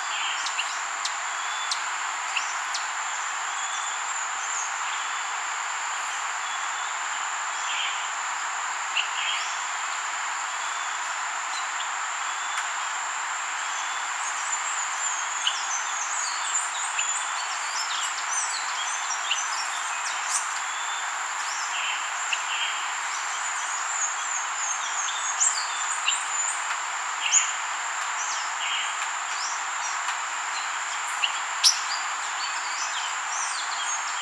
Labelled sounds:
Yellow-olive Flatbill (Tolmomyias sulphurescens)